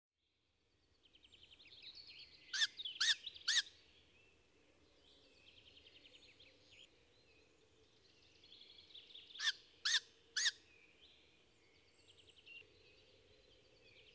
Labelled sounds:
Great Grey Owl (Strix nebulosa)
- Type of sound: begging call
- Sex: female
- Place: Västra Götalands län, Sweden
- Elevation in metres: 90
- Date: 2017-05-23 19:55
- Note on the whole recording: Begging call of female on nest. Recorded with deployed microphone